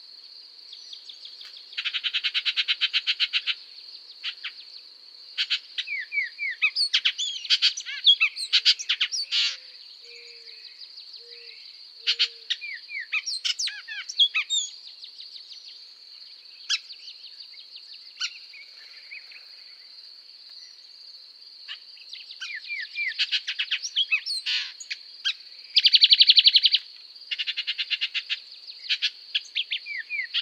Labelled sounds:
Bullock's Oriole (Icterus bullockii)